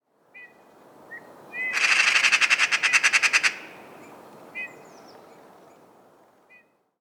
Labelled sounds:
Eurasian Magpie (Pica pica)
- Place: Vartiokylänlahti, Helsinki, Uusimaa, Finland
- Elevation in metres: 0
- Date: 2022-02-28 10:25
- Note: "Kha-kha-kha" -staccato call